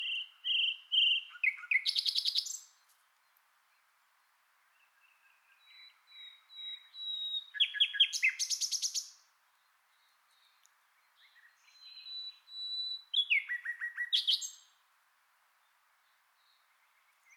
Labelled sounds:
Common Nightingale (Luscinia megarhynchos)
- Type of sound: song
- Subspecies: golzii
- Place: Sarytogay, Uygur District, Almaty Province, Kazakhstan
- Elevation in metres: 750
- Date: 2023-06-11 06:00